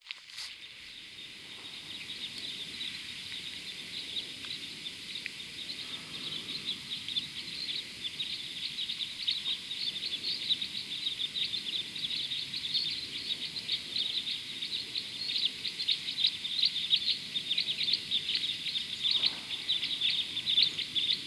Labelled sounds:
Red Crossbill (Loxia curvirostra)
- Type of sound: flight call
- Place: Haderup, Herning Municipality, Central Denmark Region, Denmark
- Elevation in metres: 40
- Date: 2022-10-23 14:36
- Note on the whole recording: Larger flock circling recording site. Low freq noise reduced through EQ